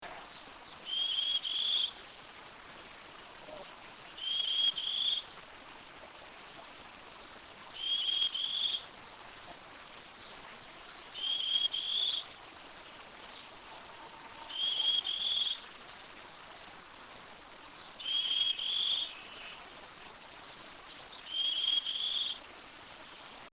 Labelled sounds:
Grey Tit-Flycatcher (Myioparus plumbeus)
- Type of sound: song
- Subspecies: plumbeus
- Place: Wli-Todzi, above Wli Falls near Hohoe, Volta, Ghana
- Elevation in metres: 700
- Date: 2013-06-18 07:00
- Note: gray flycatcher-like bird, possibly Pale or Ashy, calling from high on an open snag for several minutes